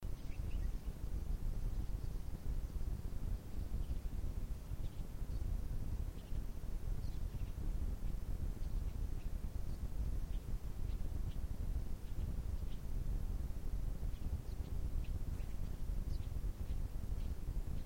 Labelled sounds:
Dark-capped Bulbul (Pycnonotus tricolor)
- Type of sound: call, song
- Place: Lake Victoria Serena Resort, Kyadondo, Mpigi, Central Region, Uganda
- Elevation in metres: 1200
- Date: 2014-06-17 18:30